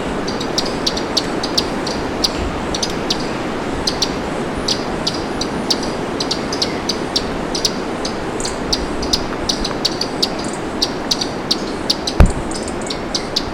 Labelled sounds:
Roraiman Warbler (Myiothlypis roraimae)
- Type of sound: call